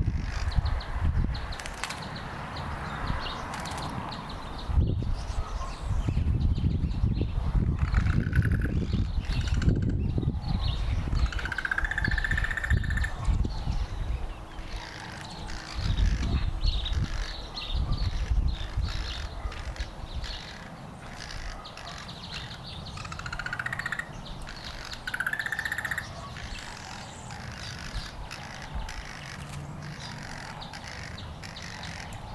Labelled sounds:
Crested Barbet (Trachyphonus vaillantii)